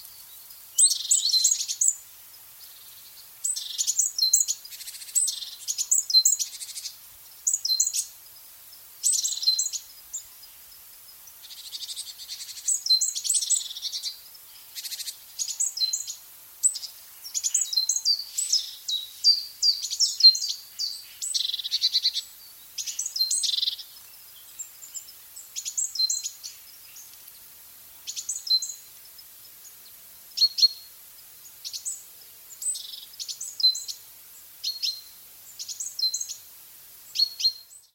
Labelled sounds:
Great Tit (Parus major)
- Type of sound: call